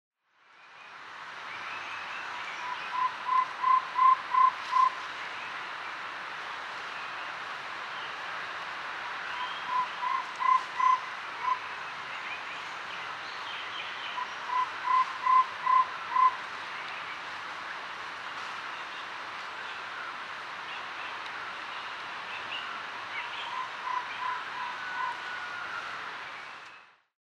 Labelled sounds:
Chestnut-backed Owlet (Glaucidium castanotum)
- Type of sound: song
- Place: Kitulgala village area, Sri Lanka
- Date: 2016-03-20 8:00